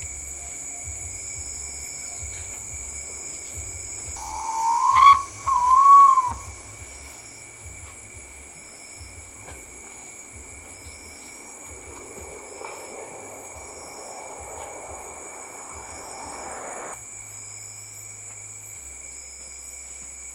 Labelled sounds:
North Moluccan Pitta (Erythropitta rufiventris)
- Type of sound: song